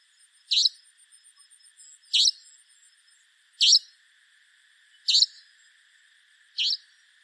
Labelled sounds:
Savanna Nightjar (Caprimulgus affinis)
- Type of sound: song
- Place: Veal Krous, Cambodia
- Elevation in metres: 110
- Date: 2015-03-08 20:00